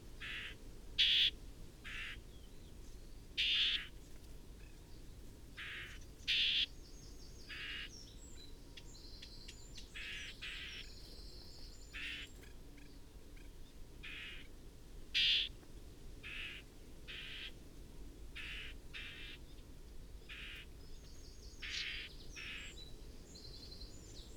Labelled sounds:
Common Whitethroat (Curruca communis)
- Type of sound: call